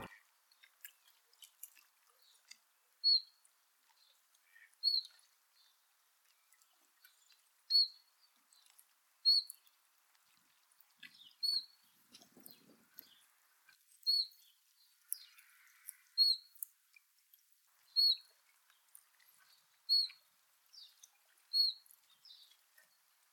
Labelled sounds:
Common Chiffchaff (Phylloscopus collybita)
- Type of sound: call
- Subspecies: tristis
- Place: Ráckeve, Becsei út (near Ráckeve), Ráckeve District, Pest County, Hungary
- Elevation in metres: 100
- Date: 2022-02-21 08:00